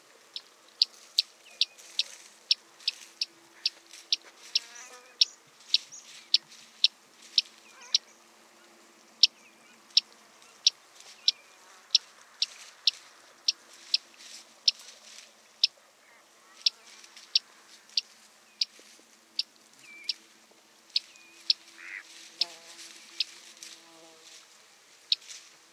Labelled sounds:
Bearded Reedling (Panurus biarmicus)
- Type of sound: call, short calls
- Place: Tsagaan Burgaasanii Hüryee, Zereg, Khovd, Mongolia
- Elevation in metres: 1100
- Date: 2022-09-02 17:30